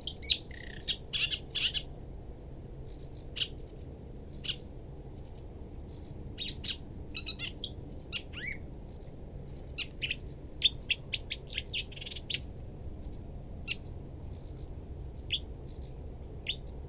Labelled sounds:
Marsh Warbler (Acrocephalus palustris)
- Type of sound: song